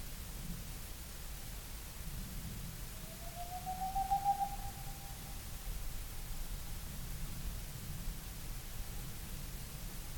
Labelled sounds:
Boreal Owl (Aegolius funereus)
- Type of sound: song